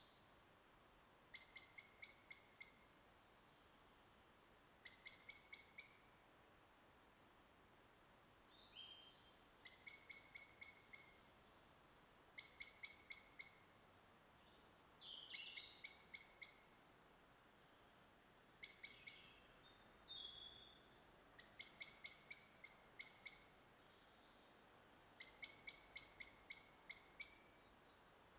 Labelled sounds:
Common Blackbird (Turdus merula)
- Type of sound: call